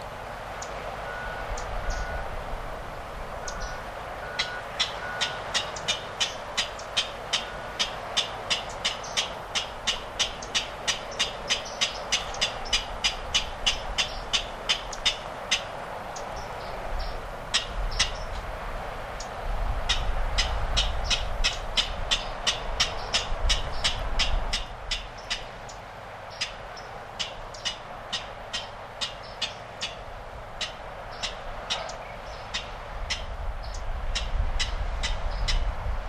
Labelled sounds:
Clapper Rail (Rallus crepitans)
- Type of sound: call